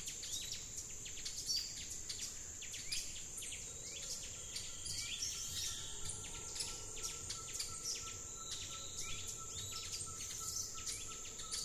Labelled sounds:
Ferruginous Pygmy Owl (Glaucidium brasilianum)
- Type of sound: song